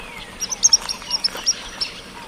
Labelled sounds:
Solitary Sandpiper (Tringa solitaria)
- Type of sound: call
- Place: Fazenda Santa Teresa, Rio Pixaim, MT, Brazil
- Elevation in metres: 110
- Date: 2013-11-28 12:00
- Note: Calls when bird took off